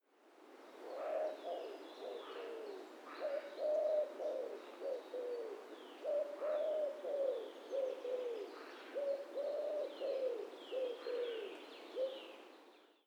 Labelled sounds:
Common Wood Pigeon (Columba palumbus)
- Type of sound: song
- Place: ROD Browarnik (near Tychy), Tychy, śląskie, Poland
- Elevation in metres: 260
- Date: 2020-04-08 08:54
- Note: Mixed forest, high pass filter 300 Hz 48 dB, low pass filter 1500 hz 6 dB, ZOOM H1n